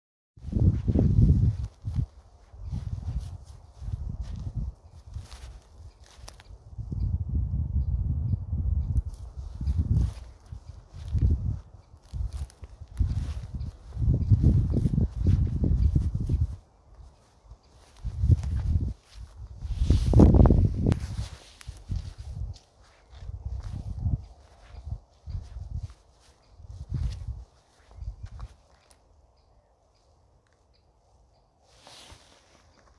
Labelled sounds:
Great Spotted Woodpecker (Dendrocopos major)
- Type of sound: call
- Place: Near lake and forest, Poland
- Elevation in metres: 131
- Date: 2022-04-05 16:30